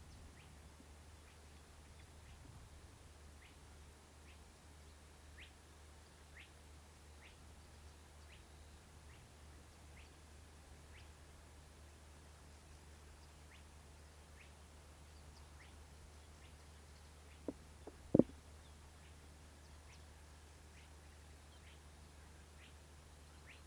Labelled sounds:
Spotted Crake (Porzana porzana)
- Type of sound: song